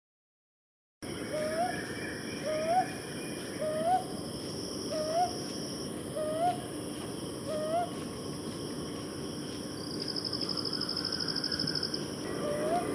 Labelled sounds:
Brown Hawk-Owl (Ninox scutulata)
- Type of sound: call
- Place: IIT Madras, Chennai, Tamil Nadu, India
- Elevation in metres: 10
- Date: 2019-04-21 05:26